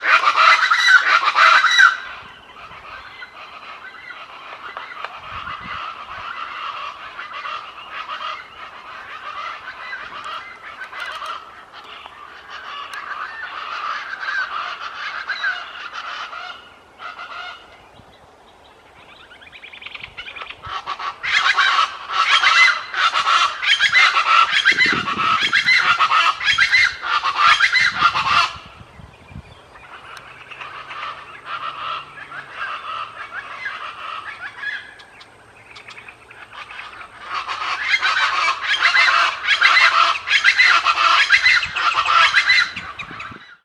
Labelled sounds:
Plain Chachalaca (Ortalis vetula)
- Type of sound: call
- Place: Estero Llano Grande State Park, Weslaco, Hidalgo, Texas, United States
- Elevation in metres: 20
- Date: 2016-04-03 12:30
- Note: duetting